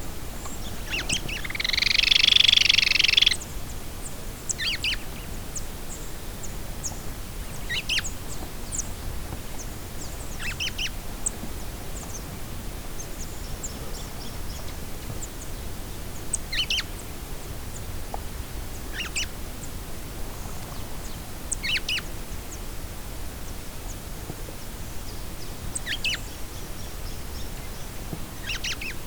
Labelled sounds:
Buff-breasted Earthcreeper (Upucerthia validirostris)
- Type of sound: call
- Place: Caracollo, La Paz, BO, Bolivia
- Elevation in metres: 3900
- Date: 2005-12-11 05:50
- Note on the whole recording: track T650. Habitat: Xerophytic puna gully. Weather: Clear, sunny. Distance to observer: 15m. Id-ed by: Voice. Sex of main vocalizer: ?. Number vocalizing: 1